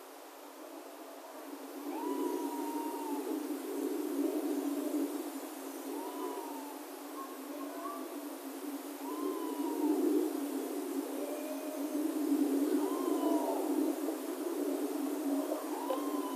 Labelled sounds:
Tawny Owl (Strix aluco)
- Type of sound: subsong